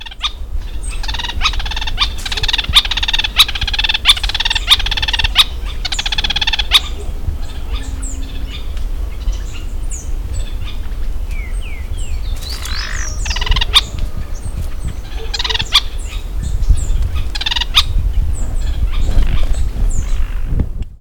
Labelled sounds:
Rufous-capped Spinetail (Synallaxis ruficapilla)
- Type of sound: song
- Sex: female, male
- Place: Santo Antonio do Pinhal, São Paulo State, Brazil
- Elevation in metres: 1300
- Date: 2006-08-25 09:00